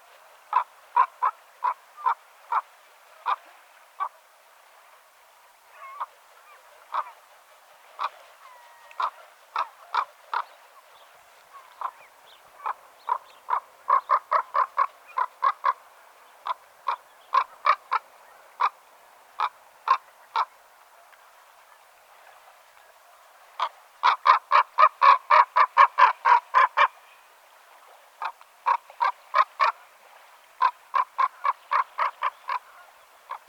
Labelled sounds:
Northern Raven (Corvus corax)
- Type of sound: call